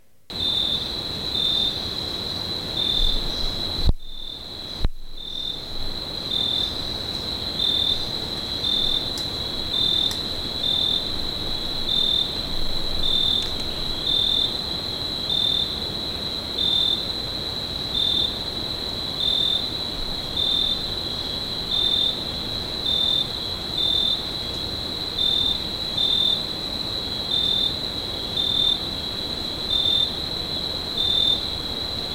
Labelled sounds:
Wattled Guan (Aburria aburri)
- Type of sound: song
- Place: PNN Tamá, Toledo, Norte de Santander, Colombia
- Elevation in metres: 1000
- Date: 1999-09-23